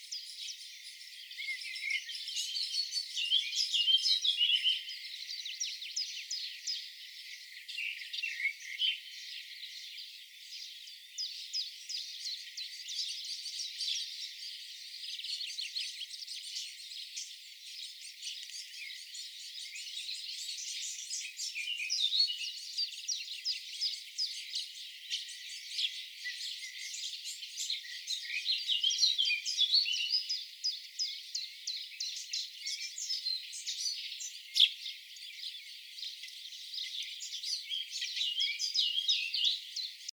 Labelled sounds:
Eurasian Blackcap (Sylvia atricapilla)
- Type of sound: song